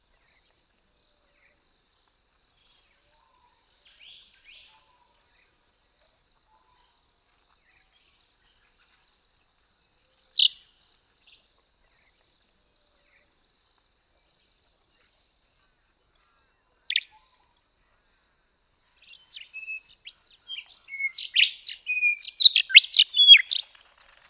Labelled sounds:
Rufous Songlark (Cincloramphus mathewsi)